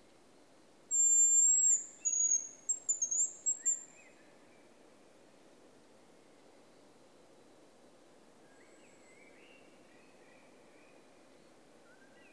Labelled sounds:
Hazel Grouse (Tetrastes bonasia)
- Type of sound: song